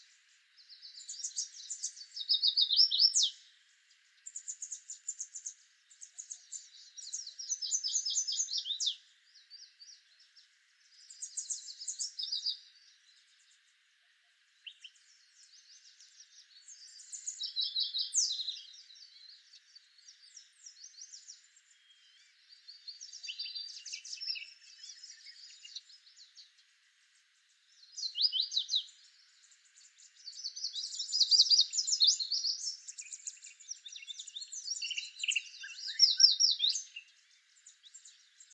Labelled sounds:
American Yellow Warbler (Setophaga aestiva)